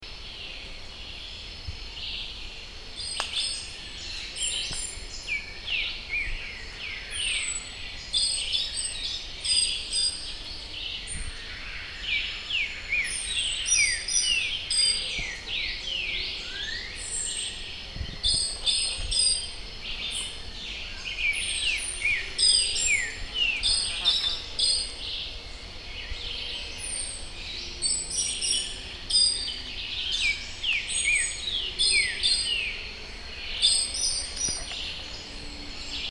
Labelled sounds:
Blacksmith Thrush (Turdus subalaris)
- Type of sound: song
- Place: São José dos Campos, São Paulo, Brazil
- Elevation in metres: 700
- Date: 2015-10-24 08:30